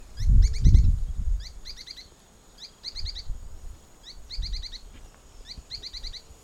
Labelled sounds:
Spix's Spinetail (Synallaxis spixi)
- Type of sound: song
- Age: adult
- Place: Perdices, Gualeguaychú, Entre Ríos, Argentina
- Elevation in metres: 20
- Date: 2021-12-18 16:00